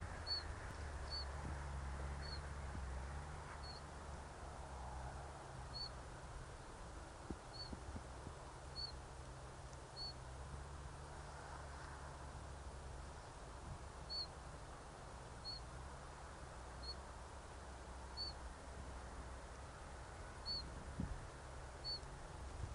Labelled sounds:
Common Chiffchaff (Phylloscopus collybita)
- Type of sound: call
- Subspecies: tristis
- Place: Hochfläche östlich Hochdorf an der Enz bei Ludwigsburg, Baden-Württemberg, Germany
- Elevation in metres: 340
- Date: 2020-11-30 12:30
- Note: Zur Mittagszeit ausgiebig aus Ackersenf rufender Rastvogel. Am Tag der Aufnahme konnte der Vogel nicht gesehen werden, dafür jedoch am Folgetag